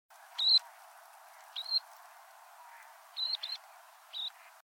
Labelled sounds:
Least Sandpiper (Calidris minutilla)
- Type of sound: flight call
- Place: Crockett Lake, Island County, WA, United States
- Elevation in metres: 1
- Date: 2009-04-21 16:22